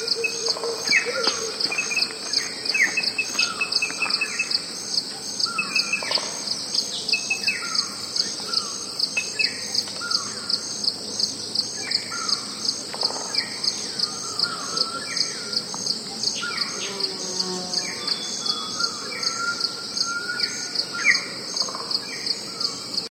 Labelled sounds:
Fire-bellied Woodpecker (Chloropicus pyrrhogaster)
- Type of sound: drumming
- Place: Bobiri Butterfly Reserve, Ghana
- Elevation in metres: 220
- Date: 2014-03-07 10:00